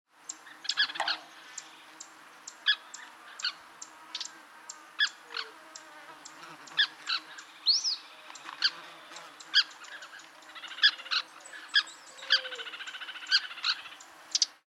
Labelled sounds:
Suiriri Flycatcher (Suiriri suiriri)
- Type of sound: call
- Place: 20 km west of Taco Pozo, Salta, Argentina
- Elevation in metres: 20
- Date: 2013-10-23 17:00